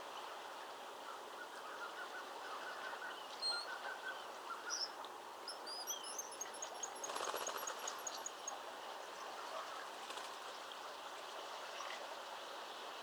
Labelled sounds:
Black Guillemot (Cepphus grylle)